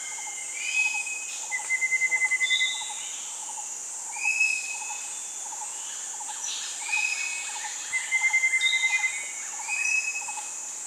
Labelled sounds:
Rufous-fronted Babbler (Cyanoderma rufifrons)
- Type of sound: song
- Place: Ban Krang, KM 15-18, Kaeng Krachan NP, Phetchaburi, Thailand
- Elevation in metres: 320
- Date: 2014-03-14 07:30
- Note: One in bamboo next to the road